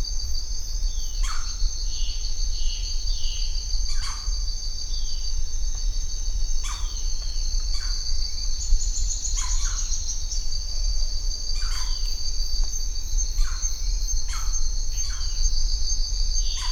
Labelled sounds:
Stresemann's Bristlefront (Merulaxis stresemanni)
- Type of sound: call